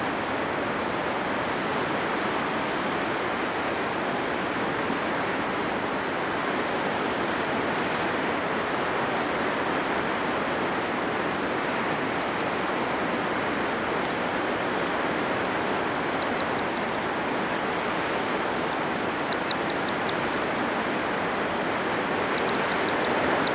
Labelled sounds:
Common Sandpiper (Actitis hypoleucos)